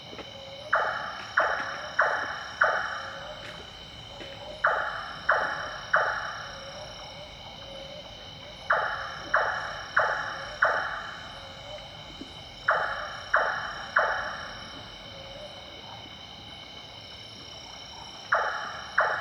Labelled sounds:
Large-tailed Nightjar (Caprimulgus macrurus)
- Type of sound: song